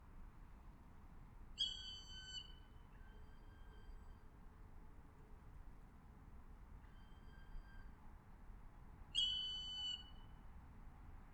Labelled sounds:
Black Woodpecker (Dryocopus martius)
- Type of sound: call, duet
- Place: Dahme-Spreewald (near Königs Wusterhausen), Brandenburg, Germany
- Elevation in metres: 50
- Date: 2023-08-27 09:00
- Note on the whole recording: a second individual in the background